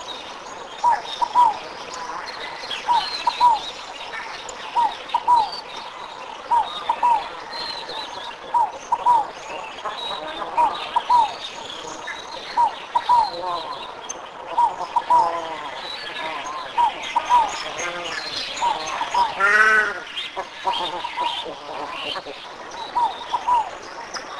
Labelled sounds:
Scaled Dove (Columbina squammata)